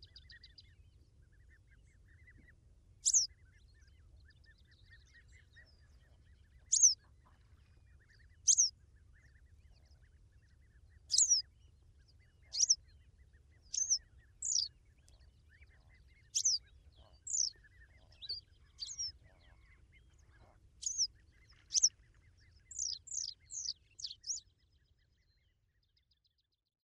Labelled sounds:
Western Yellow Wagtail (Motacilla flava)